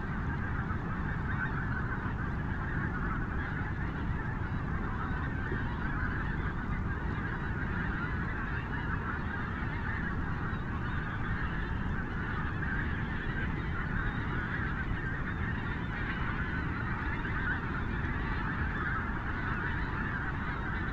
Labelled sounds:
Pink-footed Goose (Anser brachyrhynchus)